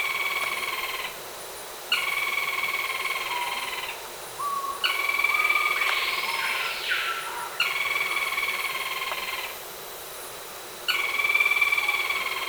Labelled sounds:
Olive-backed Foliage-gleaner (Automolus infuscatus)
- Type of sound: song